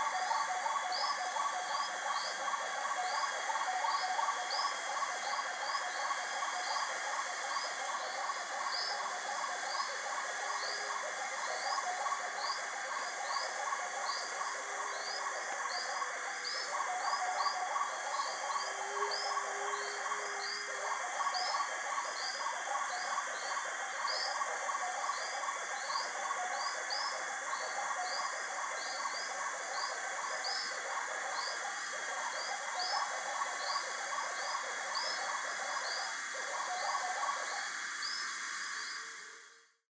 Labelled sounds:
Spot-winged Wood Quail (Odontophorus capueira)
- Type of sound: song